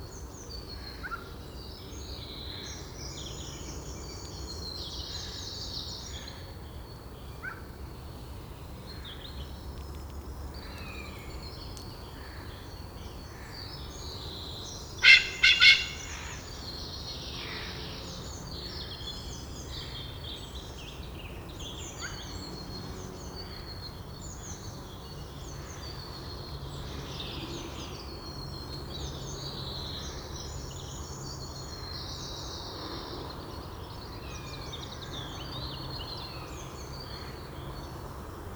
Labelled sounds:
Lady Amherst's Pheasant (Chrysolophus amherstiae)
- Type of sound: call